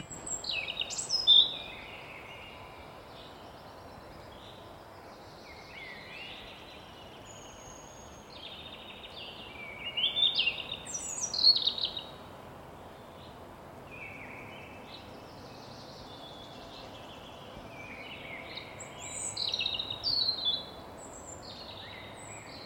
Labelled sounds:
European Robin (Erithacus rubecula)
- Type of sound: song
- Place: Berlin, Berlin, Germany
- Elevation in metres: 70
- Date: 2010-05-12 00:00